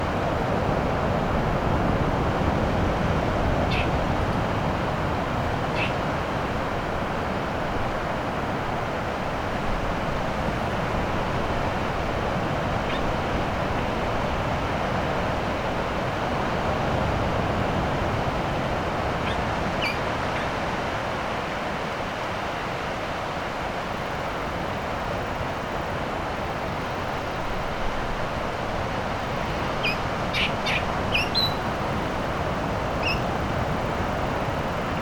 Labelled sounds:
Cook Reed Warbler (Acrocephalus kerearako)
- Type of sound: song
- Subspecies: kerearako
- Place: Gravel Quarry, Mangaia, Puna Tavaenga, Cook Islands, New Zealand
- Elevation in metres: 20
- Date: 2017-03-13 08:30
- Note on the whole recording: Singing from low bushes and then climbing a Casuarina; loud surf crashing in background as location is approximately 30 m from seashore